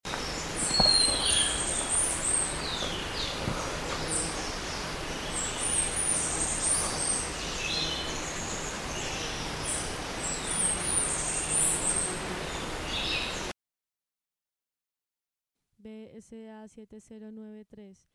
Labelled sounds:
Grey-browed Brushfinch (Arremon assimilis)
- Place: PNN Cueva de los Guácharos, Colombia
- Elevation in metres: 1810
- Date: 2001-01-11